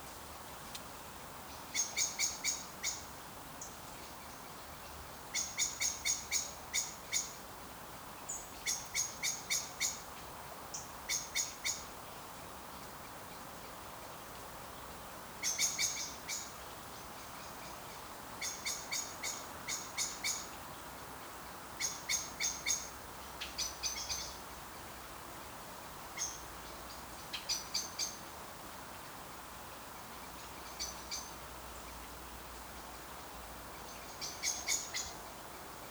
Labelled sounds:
Common Blackbird (Turdus merula)
- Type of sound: call